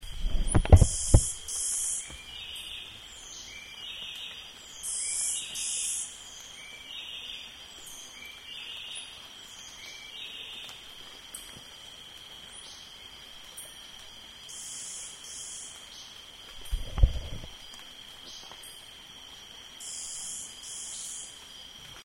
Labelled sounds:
Orange-billed Sparrow (Arremon aurantiirostris)
- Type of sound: call
- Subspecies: erythrorhynchus
- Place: Bellavista Reserve, Victoria, Caldas, Colombia
- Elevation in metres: 1000
- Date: 2013-02-07 08:30